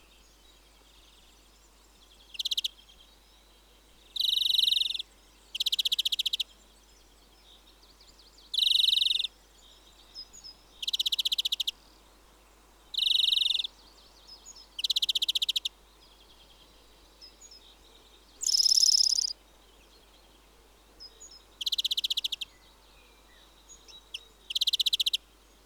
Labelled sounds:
European Greenfinch (Chloris chloris)
- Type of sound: song